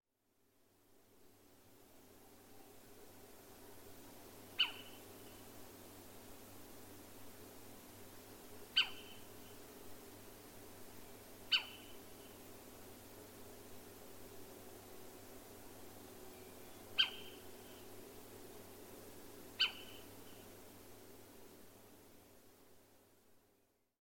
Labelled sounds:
Little Owl (Athene noctua)
- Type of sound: call
- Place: Villa Mattoni, TE, Italy
- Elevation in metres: 260
- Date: 2022-04-06 03:00
- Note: Night session with recorder on tripod